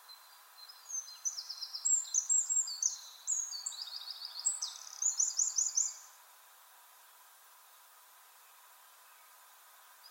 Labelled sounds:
Eurasian Wren (Troglodytes troglodytes)
- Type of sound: song